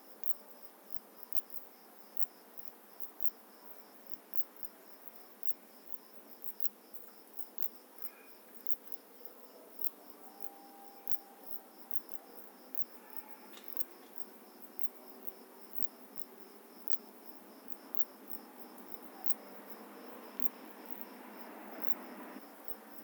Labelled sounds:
Mediterranean Katydid (Phaneroptera nana)
- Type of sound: calling song